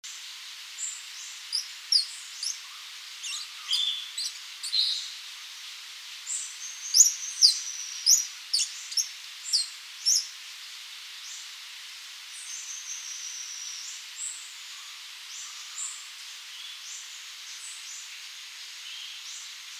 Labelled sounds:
Scale-throated Hermit (Phaethornis eurynome)
- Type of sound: song
- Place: Rio de Janeiro; Serra do Orgaos NP, Brazil
- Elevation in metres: 1000
- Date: 2002-09-12 06:40
- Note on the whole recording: montane forest - in extended lek